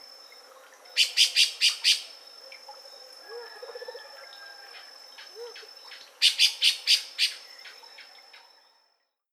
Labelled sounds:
Pale-breasted Thrush (Turdus leucomelas)
- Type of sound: call
- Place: Mana Dulce, Cundinamarca, Colombia
- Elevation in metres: 380
- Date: 2018-07-23 05:30